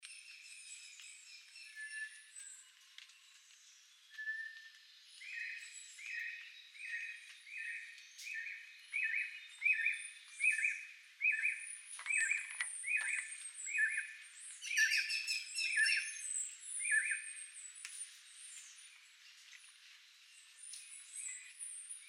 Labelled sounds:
Singing Quail (Dactylortyx thoracicus)
- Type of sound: song
- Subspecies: dolichonyx
- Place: Canada Honda, near El Triunfo, Chiapas, Mexico
- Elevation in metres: 1400
- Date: 2015-03-27 06:35
- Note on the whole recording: four widely-spaced songs